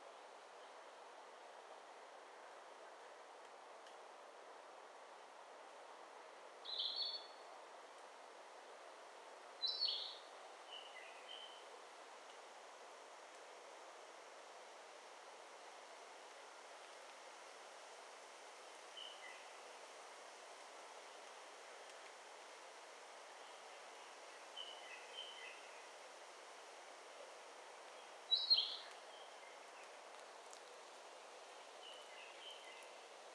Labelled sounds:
Narcissus Flycatcher (Ficedula narcissina)
- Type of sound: song